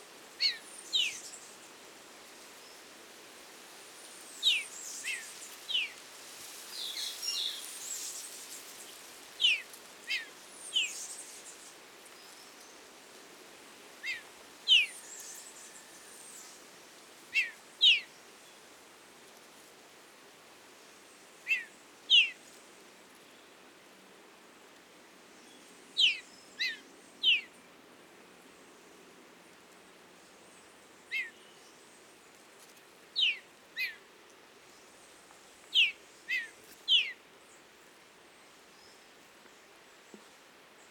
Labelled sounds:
Lesser Antillean Saltator (Saltator albicollis)